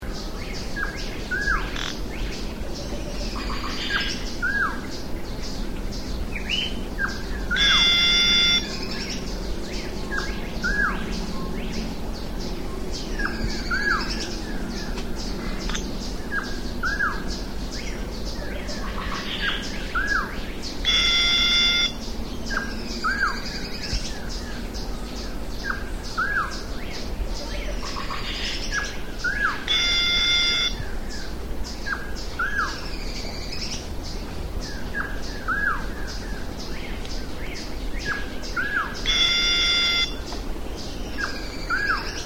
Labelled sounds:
White-eared Solitaire (Entomodestes leucotis)
- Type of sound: call, song
- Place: Miguelito, Cochabamba, Bolivia
- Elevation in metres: 1400
- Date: 1992-09-08
- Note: I do not know what bird made the call at 00:06. Just after dawn